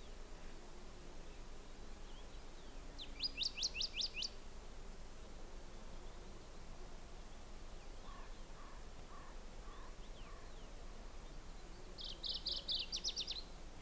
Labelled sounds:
Dusky Warbler (Phylloscopus fuscatus)
- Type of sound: song